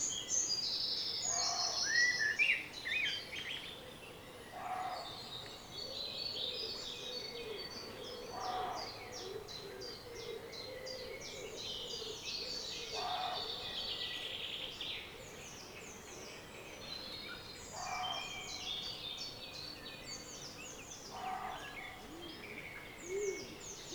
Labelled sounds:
Stock Dove (Columba oenas)
- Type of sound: song